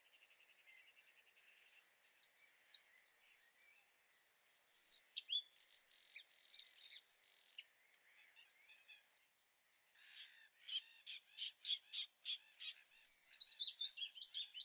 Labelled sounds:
Bluethroat (Luscinia svecica)
- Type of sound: song
- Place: Hensies, Hainaut, Région wallonne, Belgium
- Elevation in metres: 20
- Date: 2019-03-21 09:00